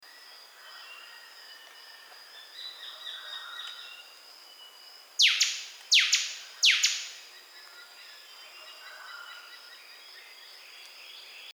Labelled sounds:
Chestnut-backed Jewel-babbler (Ptilorrhoa castanonota)
- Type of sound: alarm call
- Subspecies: pulchra
- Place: Varirata National Park, National Capital District, Papua New Guinea
- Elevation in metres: 850
- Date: 2016-09-05 07:56